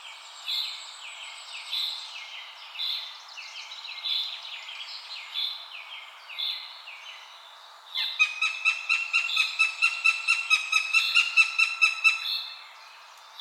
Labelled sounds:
Northern Goshawk (Accipiter gentilis)
- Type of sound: call